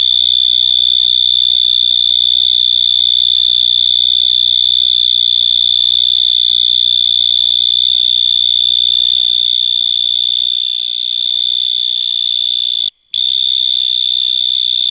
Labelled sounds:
Vineyard Mole-cricket (Gryllotalpa vineae)
- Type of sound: calling song